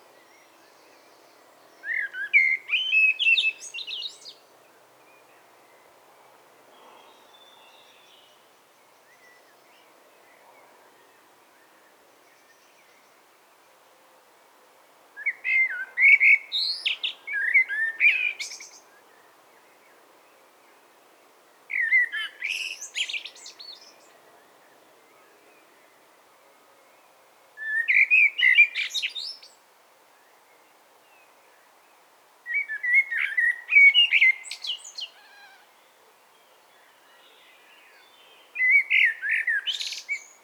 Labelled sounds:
Common Blackbird (Turdus merula)
- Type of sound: song
- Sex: male
- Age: adult
- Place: Paslières, Puy-de-Dôme, Auvergne-Rhône-Alpes, France
- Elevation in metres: 400
- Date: 2021-05-01 19:00
- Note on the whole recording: Distance: <10m Edits: -6dB HPF at 600Hz Equipment: Sennheiser ME67/K6 + Olympus LS-12